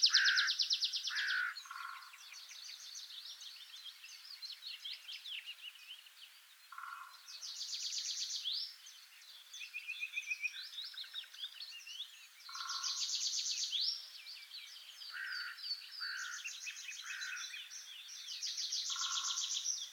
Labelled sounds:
Tree Pipit (Anthus trivialis)
- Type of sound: song